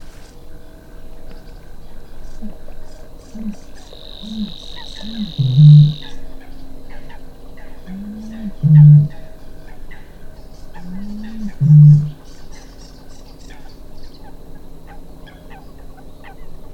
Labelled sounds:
Eurasian Bittern (Botaurus stellaris)
- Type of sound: song
- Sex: male
- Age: adult
- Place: Saint-Vigor-d'Ymonville, Seine-Maritime, Normandie, France
- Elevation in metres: 0
- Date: 2021-04-21 21:30
- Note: Dodotronic parabolic stereo mic 2xaom5024 - Tascam DR05X